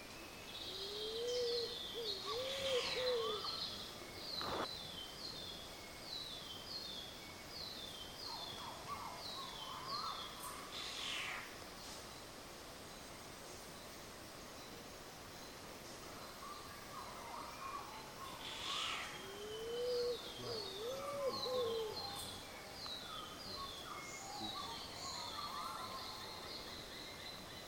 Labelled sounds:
Southern Variable Pitohui (Pitohui uropygialis)
- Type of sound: alarm call